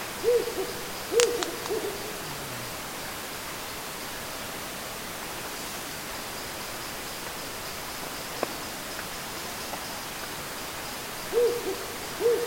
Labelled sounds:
African Wood Owl (Strix woodfordii)
- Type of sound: call